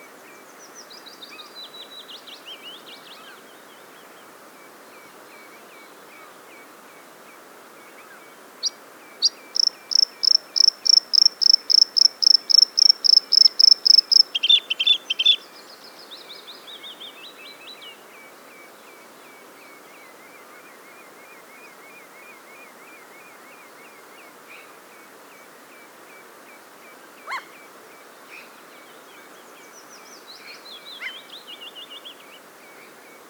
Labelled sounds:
Bluethroat (Luscinia svecica)
- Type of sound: song